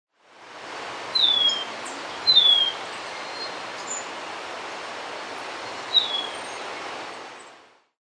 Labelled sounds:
Golden-faced Tyrannulet (Zimmerius chrysops)
- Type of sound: song
- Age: adult
- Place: El Eden del Combeima, Ibagué, Tolima, Colombia
- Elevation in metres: 1600
- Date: 2022-11-05 10:08
- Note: Se usaron varios filtros para reducir el ruido ambiental